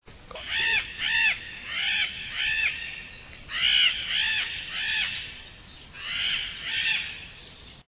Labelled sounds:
Golden-collared Macaw (Primolius auricollis)
- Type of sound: call
- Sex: female, male
- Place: Río Arazayal, Orán, Salta -22.40, -64.25, Argentina
- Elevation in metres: 600
- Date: 1987-07-27 07:30
- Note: Calls from one parrot of unknown sex, perched in a tall dead tree